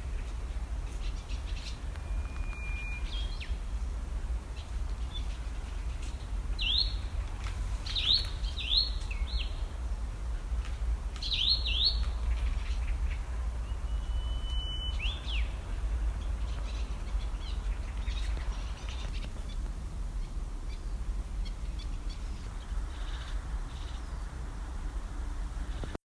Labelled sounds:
Indochinese Yuhina (Staphida torqueola)
- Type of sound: call